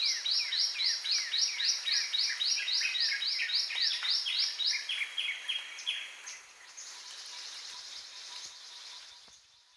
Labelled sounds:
Black-faced Prinia (Prinia melanops)
- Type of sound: song
- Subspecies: obscura
- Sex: female, male
- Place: Kibira Forest NP (Teza), Burundi
- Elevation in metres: 2200
- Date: 2019-07-14 10:15
- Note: Start of duet not recorded